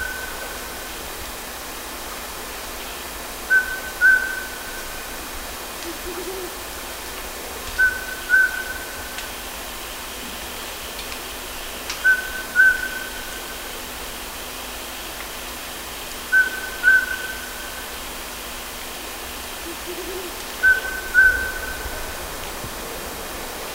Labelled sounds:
Mountain Scops Owl (Otus spilocephalus)
- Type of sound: song